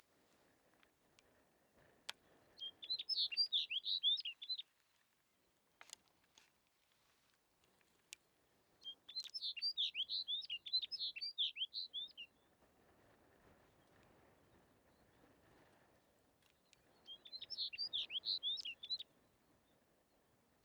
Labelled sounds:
McKay's Bunting (Plectrophenax hyperboreus)
- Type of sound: song
- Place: St. Matthew Island, Alaska, United States
- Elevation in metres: 100
- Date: 2015-07-03 10:48